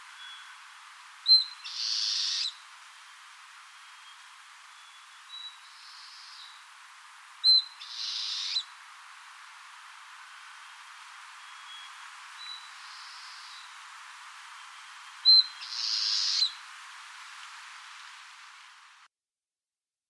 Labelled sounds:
Ochre-rumped Antbird (Drymophila ochropyga)
- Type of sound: song
- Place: Macaé de Cima, Nova Friburgo, RJ, Brazil
- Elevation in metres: 950
- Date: 2015-08-24 14:00